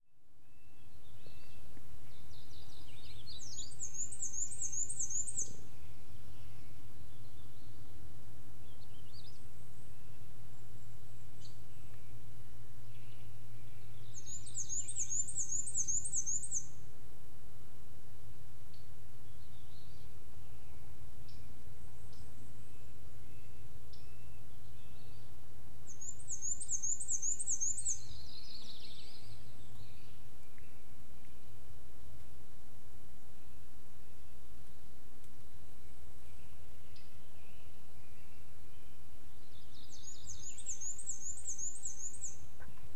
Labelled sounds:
Black-and-white Warbler (Mniotilta varia)
- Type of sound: song
- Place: Little River Road at Big Creek, Canada
- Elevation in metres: 10
- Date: 2020-06-09 06:34